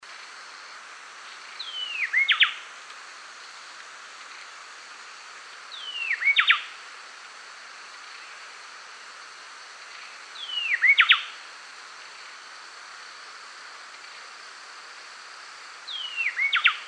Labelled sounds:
Moustached Wren (Pheugopedius genibarbis)